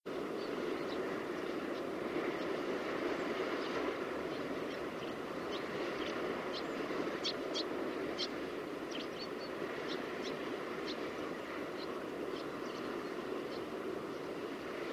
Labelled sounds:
Eurasian Tree Sparrow (Passer montanus)
- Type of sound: call
- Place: Landsort, Sweden
- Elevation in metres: 50
- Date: 2012-10-22
- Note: Calls from a migrating bird